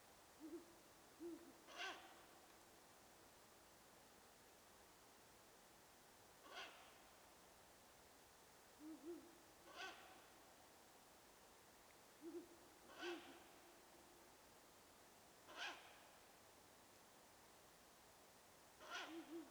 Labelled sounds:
Ural Owl (Strix uralensis)